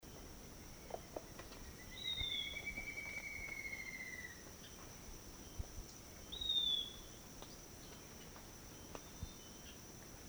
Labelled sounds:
Tawny-faced Gnatwren (Microbates cinereiventris)
- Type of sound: call, song
- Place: 2.7km E Alto Tambo, Esmeraldas, Ecuador
- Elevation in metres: 890
- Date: 1997-07-28 07:30
- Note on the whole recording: Natural song then calls after playback. Part of a mixed flock. <3 m up in open humid submontane forest